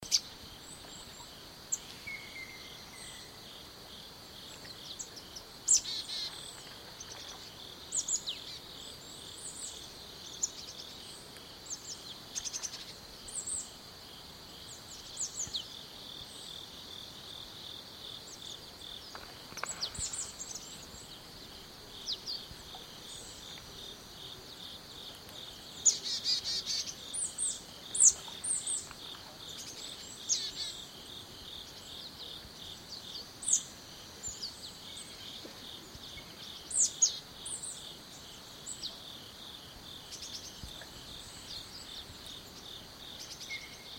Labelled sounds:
Marsh Tit (Poecile palustris)
- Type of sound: call
- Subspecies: hellmayri
- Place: Seosan-si, Chungcheongnam-do, South Korea
- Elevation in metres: 120
- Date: 2014-09-07 07:30